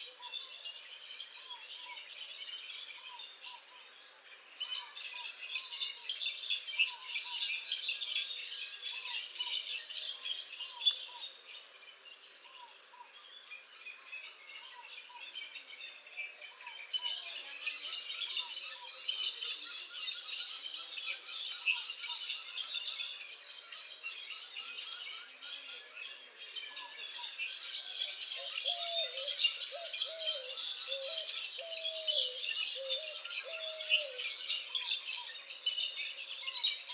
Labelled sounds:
Brown-backed Solitaire (Myadestes occidentalis)
- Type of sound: song